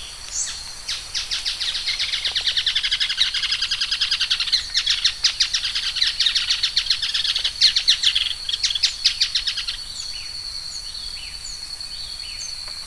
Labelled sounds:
Striated Softtail (Thripophaga macroura)
- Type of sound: duet